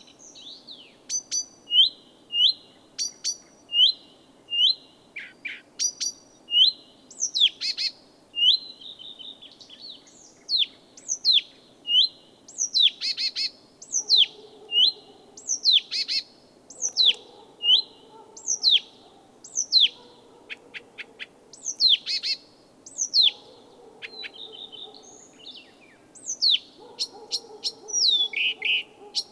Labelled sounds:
Blyth's Reed Warbler (Acrocephalus dumetorum)